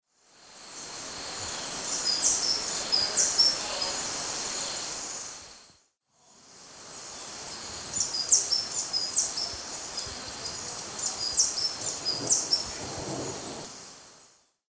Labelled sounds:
Golden-tailed Sapphire (Chrysuronia oenone)
- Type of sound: song
- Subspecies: oenone
- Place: Napo: km 11.6 Narupa-Loreto road, Ecuador
- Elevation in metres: 1350
- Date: 2001-09-24